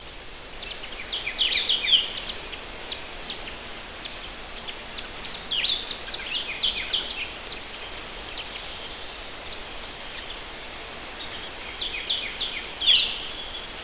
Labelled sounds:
Olive Warbler (Peucedramus taeniatus)
- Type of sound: call, song
- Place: Cerro El Potosi, Nuevo Leon 2000 -, Mexico
- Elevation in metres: 3700
- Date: 2000-06-01 14:00